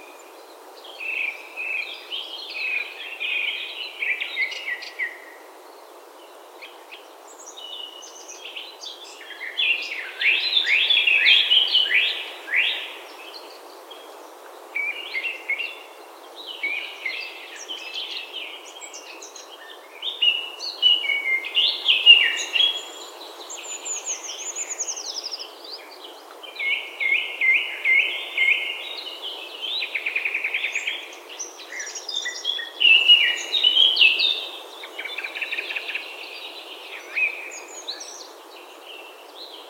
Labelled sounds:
Song Thrush (Turdus philomelos)
- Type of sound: song